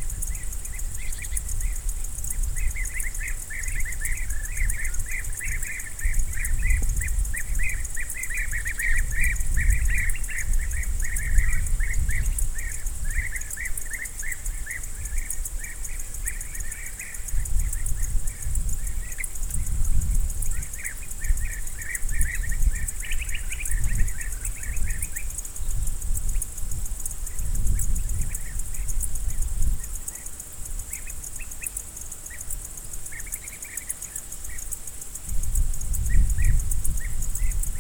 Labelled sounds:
European Bee-eater (Merops apiaster)